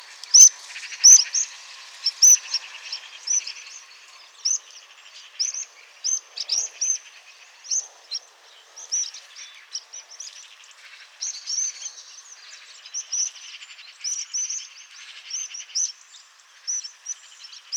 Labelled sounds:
Water Pipit (Anthus spinoletta)
- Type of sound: call
- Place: Gif-sur-Yvette, Essonne, Île-de-France, France
- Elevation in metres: 70
- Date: 2019-11-23 18:00